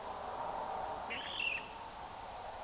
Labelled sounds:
Water Rail (Rallus aquaticus)
- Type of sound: nocturnal flight call
- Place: Arrondissement de Poitiers (near Liniers), Vienne, Nouvelle-Aquitaine, France
- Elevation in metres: 130
- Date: 2022-03-29 04:00